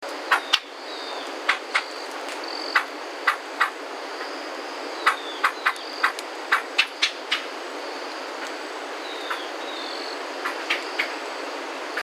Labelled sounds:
Black-bellied Gnateater (Conopophaga melanogaster)
- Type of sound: call
- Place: Parauapebas, Para, Brazil
- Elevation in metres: 240
- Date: 2011-09-17 09:30